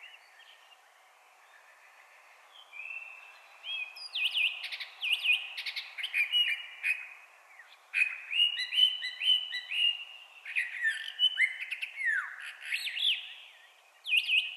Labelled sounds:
Chinese Blackbird (Turdus mandarinus)